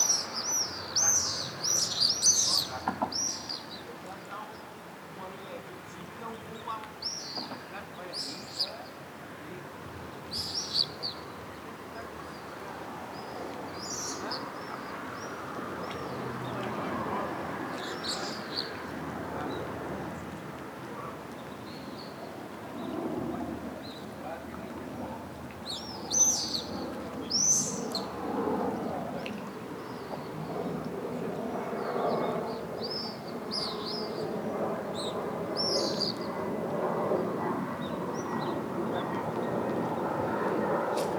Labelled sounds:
Pallid Swift (Apus pallidus)
- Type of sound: flight call